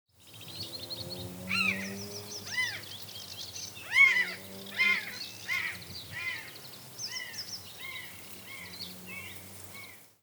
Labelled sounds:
Common Buzzard (Buteo buteo)
- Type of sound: alarm call, flight call
- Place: Clonberton, Meath, County Meath, Ireland
- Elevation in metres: 30
- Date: 2021-04-28 11:30